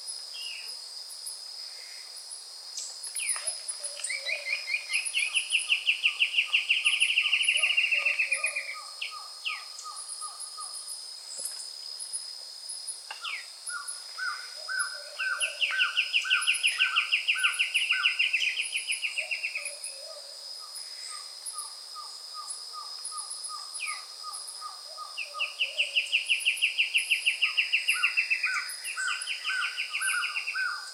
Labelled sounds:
Moustached Antwren (Myrmotherula ignota)
- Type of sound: song